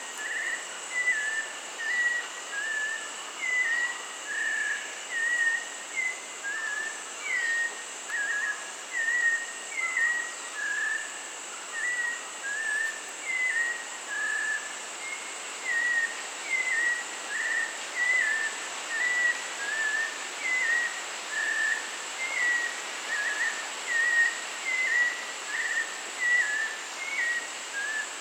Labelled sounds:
White-necked Thrush (Turdus albicollis)
- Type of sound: song
- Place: Boven Suriname, Sipaliwini, Suriname
- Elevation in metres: 80
- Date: 2019-02-20 00:00